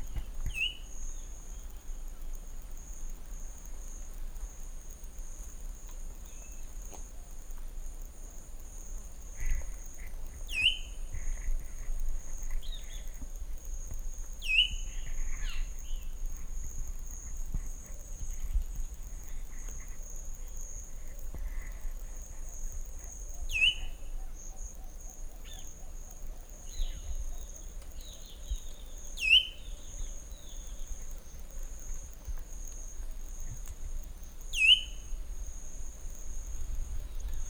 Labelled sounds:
Micronesian Starling (Aplonis opaca)
- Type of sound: call